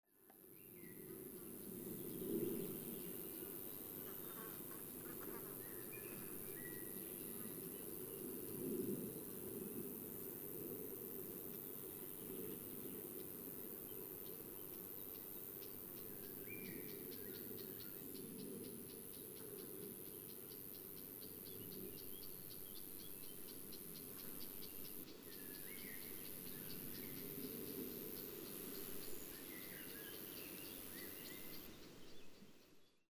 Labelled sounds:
Roesel’s Bush-cricket (Roeseliana roeselii)
- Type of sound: song
- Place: Hermanówka, Podlaskie Voivodeship, Poland
- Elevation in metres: 150
- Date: 2016-07-09 16:00
- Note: Habitat: Wet meadow in agricultural landscape